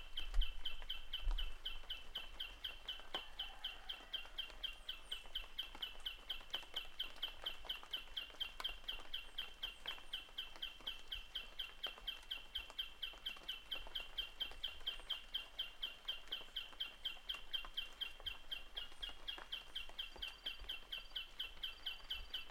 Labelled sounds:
El Oro Tapaculo (Scytalopus robbinsi)